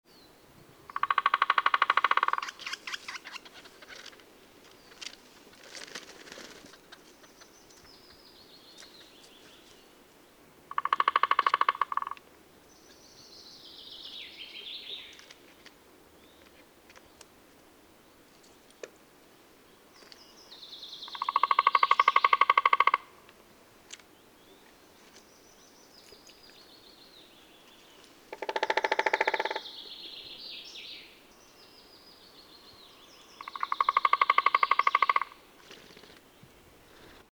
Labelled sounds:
Eurasian Three-toed Woodpecker (Picoides tridactylus)
- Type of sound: call, drumming
- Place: Tivedens National Park, Västergötland, Sweden
- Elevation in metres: 170
- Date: 2012-05-19 08:48
- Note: Male drumming and femal call. Possibly the last drumming can bee female